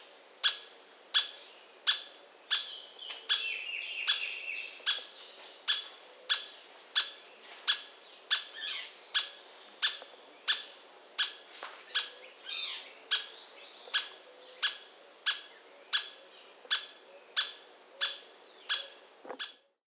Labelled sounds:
Streaked Flycatcher (Myiodynastes maculatus)
- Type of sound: call
- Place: San Francisco NR, Torti, Panama
- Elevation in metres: 140
- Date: 2019-02-24 09:30